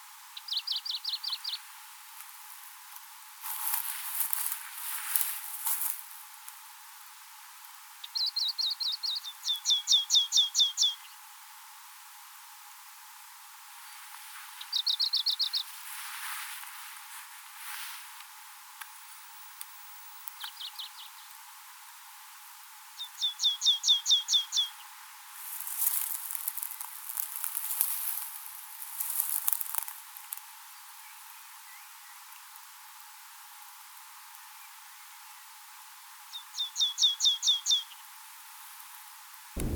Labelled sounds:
White-capped Bunting (Emberiza stewarti)
- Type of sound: song